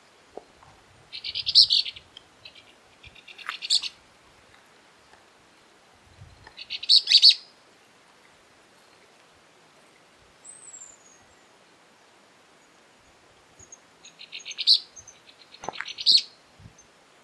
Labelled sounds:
Mouse-colored Tyrannulet (Phaeomyias murina)
- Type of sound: song
- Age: adult
- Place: Santa Rita do Novo Destino, Goiás, Chácara Jayrson, Brazil
- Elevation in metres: 500
- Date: 2020-07-24 9:08